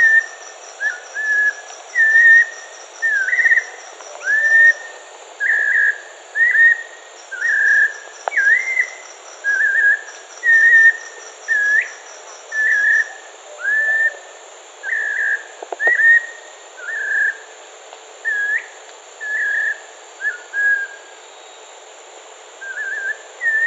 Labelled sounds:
White-necked Thrush (Turdus albicollis)
- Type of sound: song